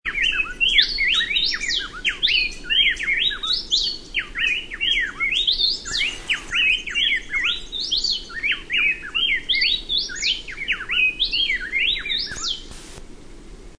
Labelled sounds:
Plain-tailed Wren (Pheugopedius euophrys)
- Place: Chucho Acha, Peru
- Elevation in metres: 3050
- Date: 2007-05-28